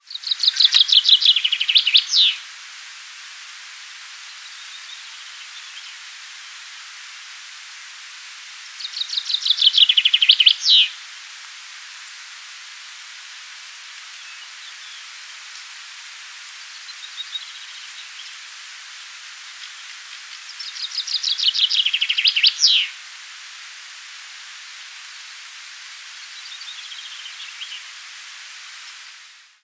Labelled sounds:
Common Chaffinch (Fringilla coelebs)
- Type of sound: song
- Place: Chania, Crete, Crete Region, Greece
- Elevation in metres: 60
- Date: 2018-04-19 17:20